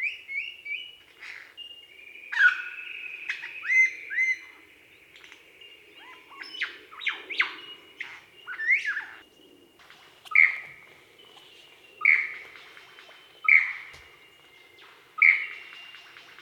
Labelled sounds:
Superb Lyrebird (Menura novaehollandiae)
- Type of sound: song